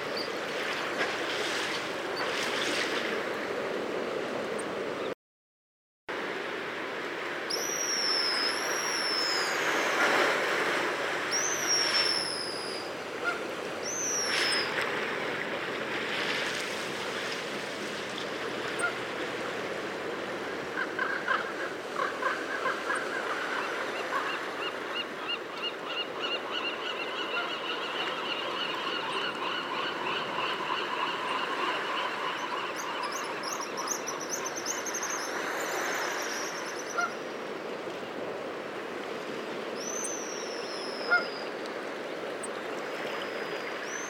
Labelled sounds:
Pigeon Guillemot (Cepphus columba)